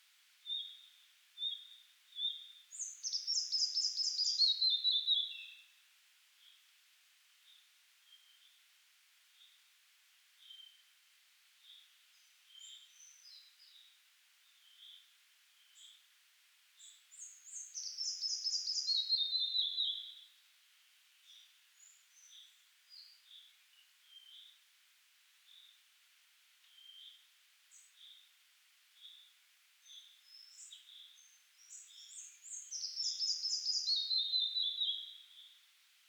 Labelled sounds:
Red-breasted Flycatcher (Ficedula parva)
- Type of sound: song
- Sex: male
- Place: Bieszczadzki NP, Podkarpackie Voivodeship, Poland
- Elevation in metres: 850
- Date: 2020-05-17 14:30
- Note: such as XC690006